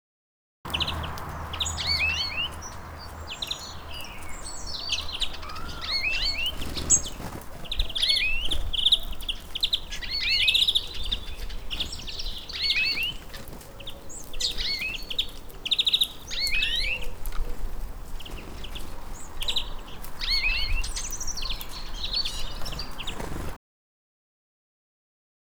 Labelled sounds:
European Greenfinch (Chloris chloris)
- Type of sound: call
- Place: Gmina Lipowiec Kościelny (near Mława), Mława County, Masovian Voivodeship, Poland
- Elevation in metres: 140
- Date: 2021-04-04 12:00